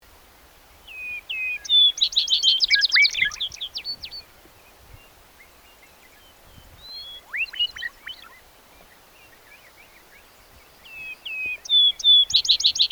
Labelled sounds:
Vesper Sparrow (Pooecetes gramineus)
- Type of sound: song
- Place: Winnemucca, Humboldt County, Nevada, United States
- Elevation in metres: 1900
- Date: 2019-05-24 05:00